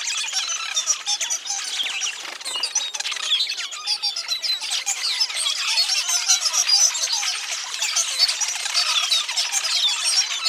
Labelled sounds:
Lesser Masked Weaver (Ploceus intermedius)
- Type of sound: song